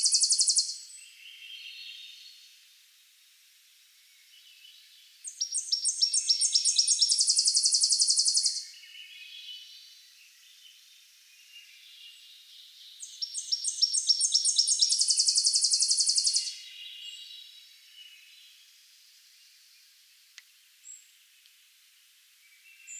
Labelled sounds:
Tennessee Warbler (Leiothlypis peregrina)
- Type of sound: song